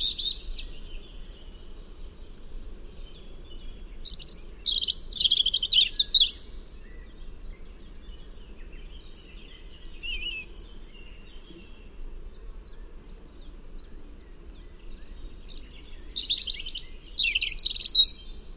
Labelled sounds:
European Robin (Erithacus rubecula)
- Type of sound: song